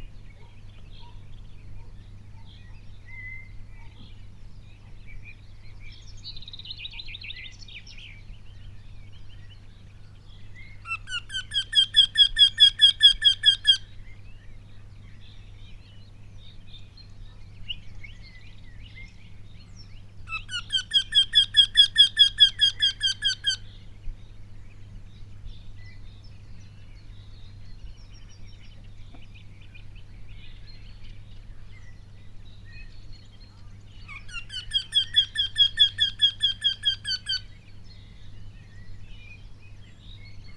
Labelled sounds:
Eurasian Wryneck (Jynx torquilla)
- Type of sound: song